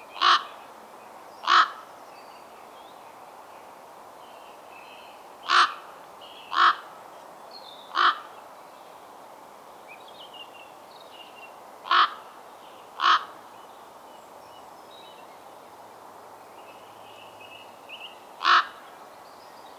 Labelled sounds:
Northern Raven (Corvus corax)